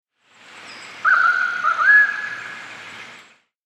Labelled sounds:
Pied Currawong (Strepera graculina)
- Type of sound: flight call
- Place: Royal National Park, New South Wales, Australia
- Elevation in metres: 100
- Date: 2013-04-09 08:30